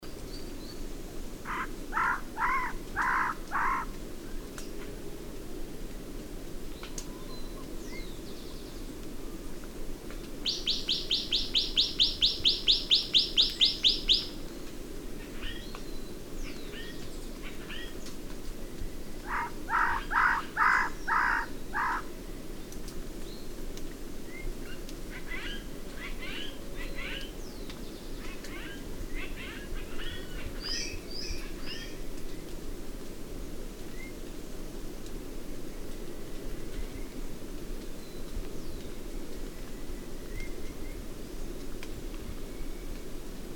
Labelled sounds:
Northern Mountain Cacique (Cacicus leucoramphus)
- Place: Chucho Acha, Peru
- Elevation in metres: 3050
- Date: 2007-05-28